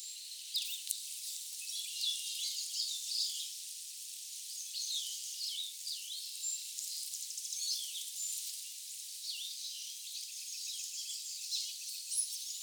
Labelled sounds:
Cassin's Vireo (Vireo cassinii)
- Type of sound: song
- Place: Sparks, Storey County, Nevada, United States
- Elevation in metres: 1300
- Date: 2023-05-17 07:00